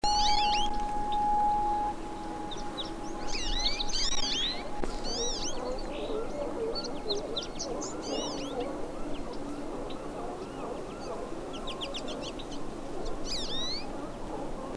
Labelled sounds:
American Goldfinch (Spinus tristis)
- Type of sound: call
- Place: Rocky Point Bird Observatory, Metchosin, Vancouver Island, BC, Canada
- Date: 2012-09-20 09:55